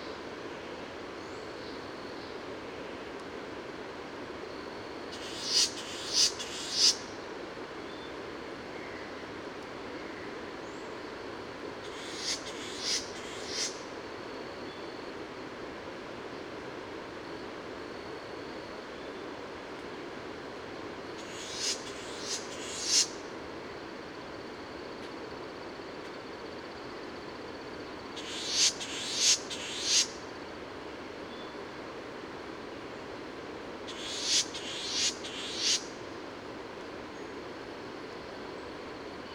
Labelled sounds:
Rufous-naped Bellbird (Aleadryas rufinucha)
- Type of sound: alarm call